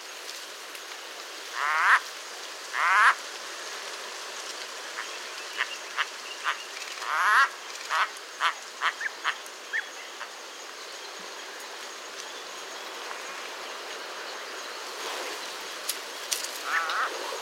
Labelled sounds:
Broad-billed Roller (Eurystomus glaucurus)